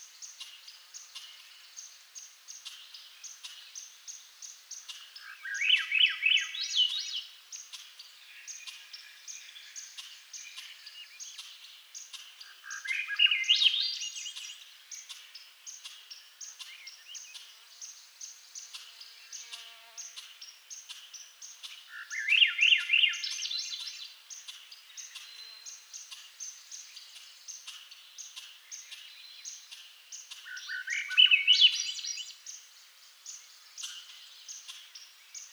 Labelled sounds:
Swainson's Thrush (Catharus ustulatus)
- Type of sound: song